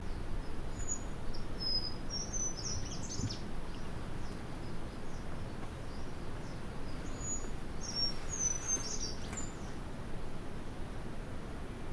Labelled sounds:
Bluish Flowerpiercer (Diglossa caerulescens)
- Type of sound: song
- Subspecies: media
- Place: Reserva Tapichalaca, Sendero Jocotoco (stakeout), Zamora Chinchipe, Ecuador
- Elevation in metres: 2600
- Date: 2020-02-06 07:43